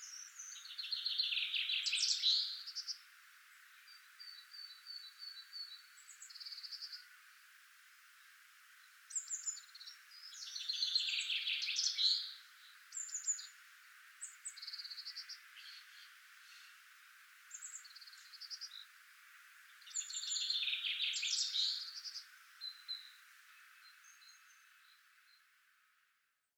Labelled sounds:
Common Chaffinch (Fringilla coelebs)
- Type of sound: song